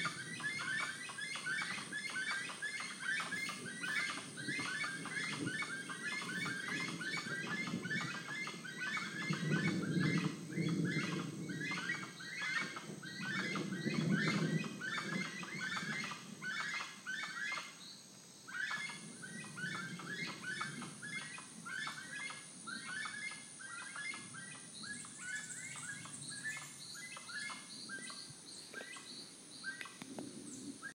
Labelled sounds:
Grey-headed Chachalaca (Ortalis cinereiceps)
- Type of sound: alarm call